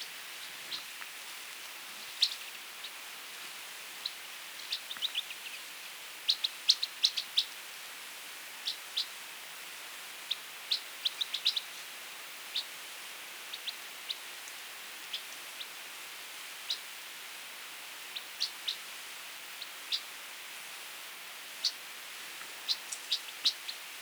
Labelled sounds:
Rufous-banded Miner (Geositta rufipennis)